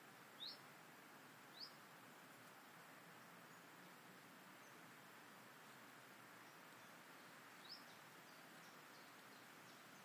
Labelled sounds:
Common Chiffchaff (Phylloscopus collybita)